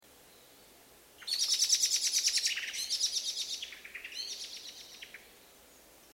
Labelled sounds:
Common Blackbird (Turdus merula)
- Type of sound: alarm call
- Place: Dwingelderveld, Drenthe, Netherlands
- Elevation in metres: 5
- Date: 2009-03-24